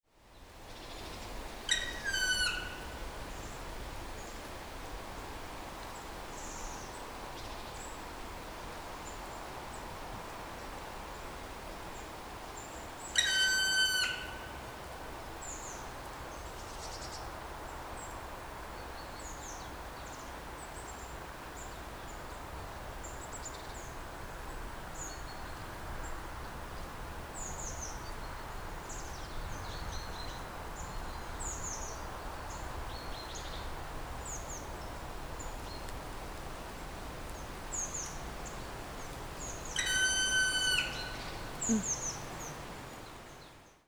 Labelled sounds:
Black Woodpecker (Dryocopus martius)
- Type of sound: call
- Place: Sopron, Sopron–Fertődi, Gyõr-Moson-Sopron, Hungary
- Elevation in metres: 380
- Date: 2014-09-28 14:30